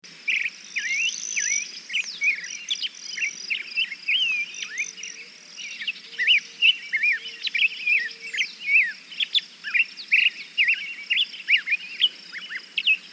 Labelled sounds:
Black-headed Grosbeak (Pheucticus melanocephalus)
- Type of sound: song
- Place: Horsetooth Mountain, Larimer County, Colorado, United States
- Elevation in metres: 2100
- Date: 2017-06-01 08:51